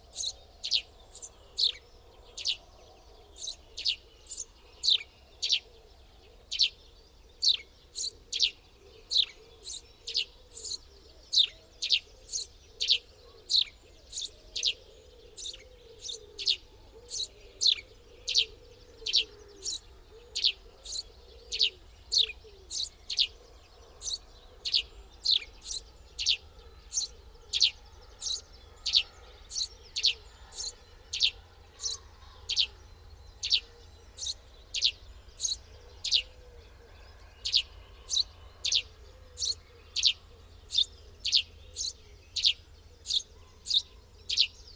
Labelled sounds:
Eurasian Tree Sparrow (Passer montanus)
- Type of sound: call